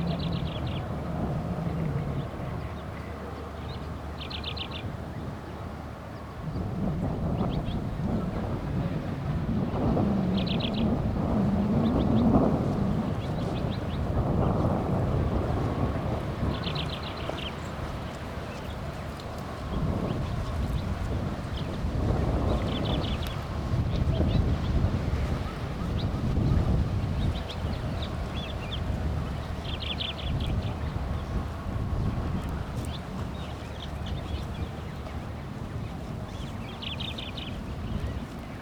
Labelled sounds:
Sahel Bush Sparrow (Gymnoris dentata)
- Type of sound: song